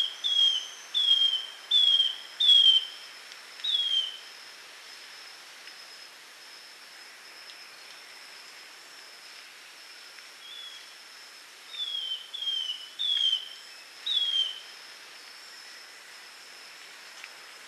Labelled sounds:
Alagoas Antwren (Myrmotherula snowi)